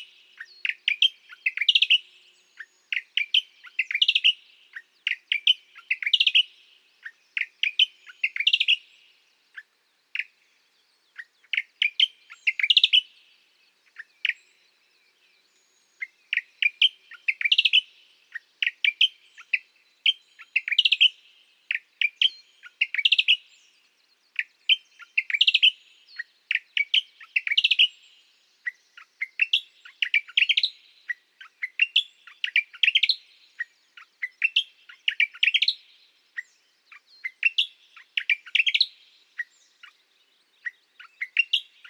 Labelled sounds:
Gray's Grasshopper Warbler (Helopsaltes fasciolatus)
- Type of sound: song